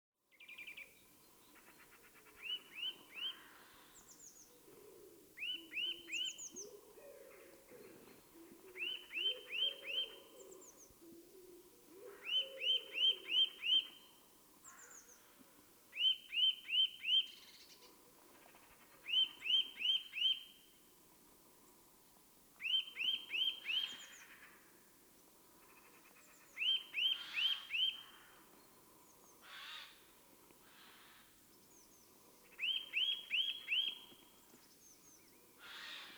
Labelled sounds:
Eurasian Nuthatch (Sitta europaea)
- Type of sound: song
- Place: Stange, Hedmark, Norway
- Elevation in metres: 150
- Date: 2018-03-25 07:00